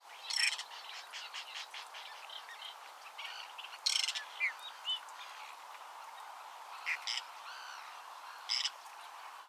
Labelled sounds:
Whiskered Tern (Chlidonias hybrida)
- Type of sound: flight call
- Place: Landkreis Vorpommern-Greifswald (near Murchin), Mecklenburg-Vorpommern, Germany
- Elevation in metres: 0
- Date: 2020-07-18 07:30